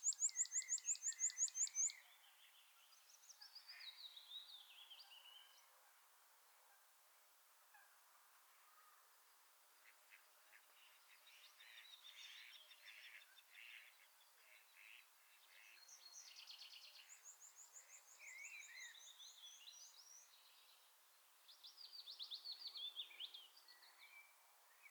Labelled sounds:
Tree Pipit (Anthus trivialis)
- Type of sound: song